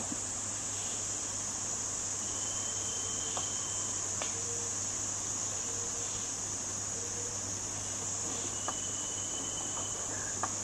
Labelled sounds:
Southern Cassowary (Casuarius casuarius)
- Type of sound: alarm call